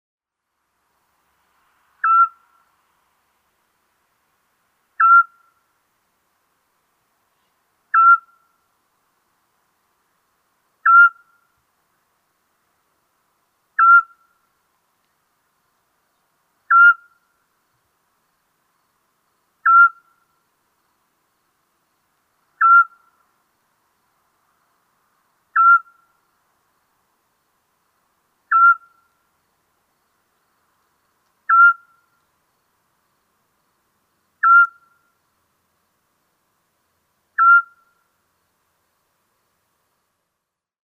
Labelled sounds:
Eurasian Scops Owl (Otus scops)
- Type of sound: song
- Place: Route de Lessive (near Rochefort), Namur, Wallonie, Belgium
- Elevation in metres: 150
- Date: 2021-06-01 23:50